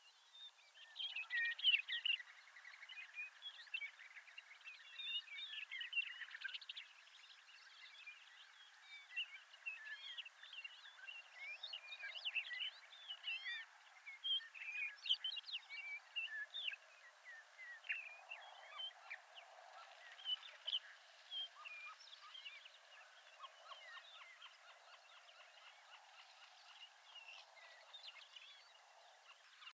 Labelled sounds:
Western Meadowlark (Sturnella neglecta)